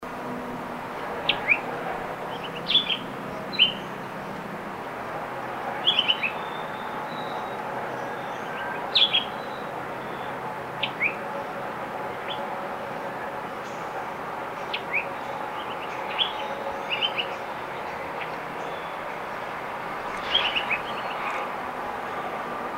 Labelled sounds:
Striated Bulbul (Alcurus striatus)
- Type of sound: call
- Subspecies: arctus
- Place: Narphung, Trashigang, Bhutan
- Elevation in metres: 2100
- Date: 2012-11-21 10:30